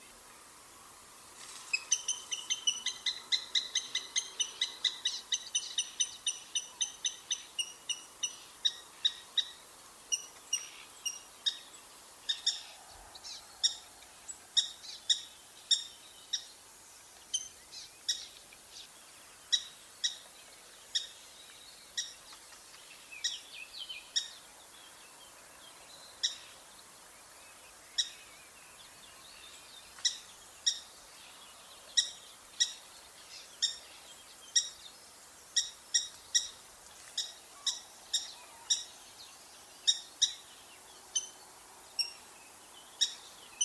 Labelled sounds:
Water Rail (Rallus aquaticus)
- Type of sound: alarm call
- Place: Estuário do Âncora, Caminha, Viana do Castelo, Portugal
- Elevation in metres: 0
- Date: 2022-07-17 06:30